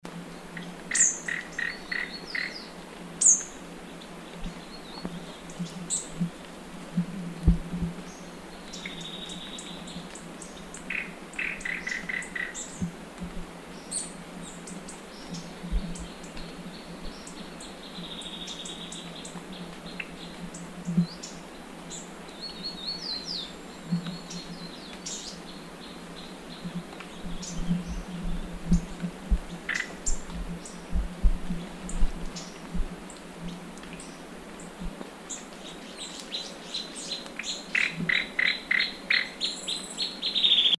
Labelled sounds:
Ochre-faced Tody-Flycatcher (Poecilotriccus plumbeiceps)
- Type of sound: song
- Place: Serra do Mar State Park. Curucutú, Brazil
- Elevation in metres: 800
- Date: 2010-10-12 08:00